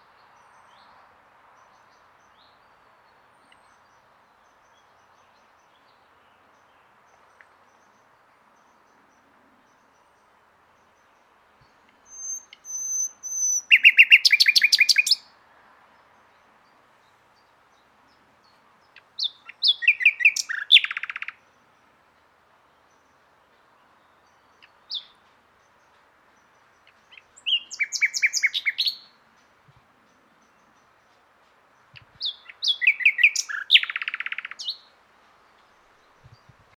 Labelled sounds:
Common Nightingale (Luscinia megarhynchos)
- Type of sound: song